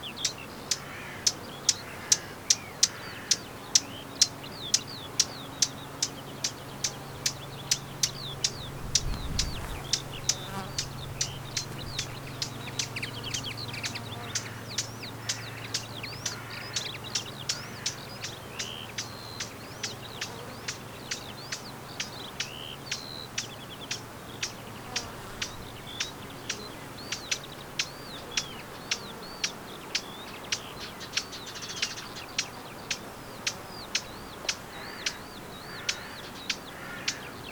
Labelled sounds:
Lesser Whitethroat (Curruca curruca)
- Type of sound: call